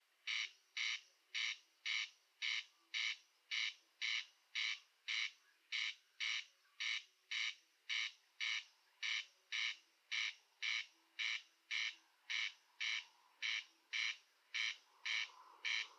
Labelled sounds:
Corn Crake (Crex crex)
- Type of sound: song
- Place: Hjälstaviken, Enköping, Sweden
- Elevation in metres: 0
- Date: 2021-06-06 01:15
- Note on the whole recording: Bird in high grass field nearby wetlands, recorded with Telinga parabola, noice canceling used